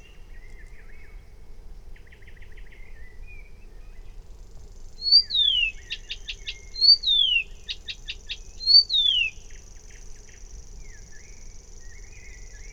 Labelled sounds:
Blyth's Reed Warbler (Acrocephalus dumetorum)
- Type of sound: song